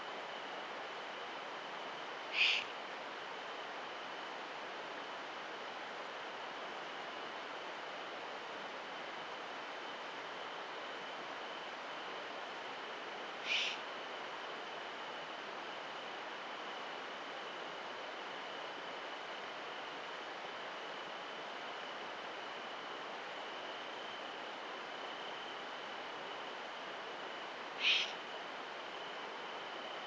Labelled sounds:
Eurasian Eagle-Owl (Bubo bubo)
- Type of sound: begging call
- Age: juvenile
- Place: Vorotan, Syunik, Armenia
- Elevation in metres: 1400
- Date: 2015-08-18 22:00